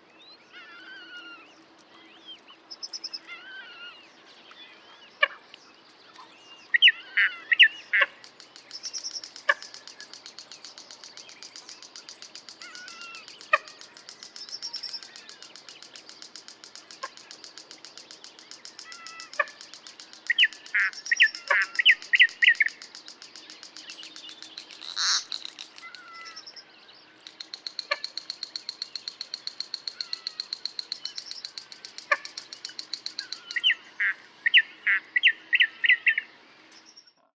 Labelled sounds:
Many-colored Rush Tyrant (Tachuris rubrigastra)
- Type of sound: song